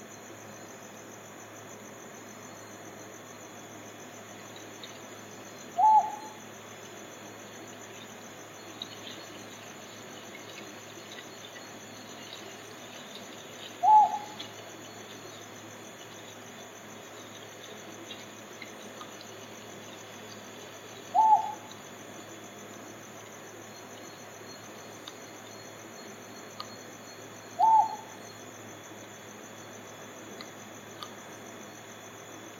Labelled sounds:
Pemba Scops Owl (Otus pembaensis)
- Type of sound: song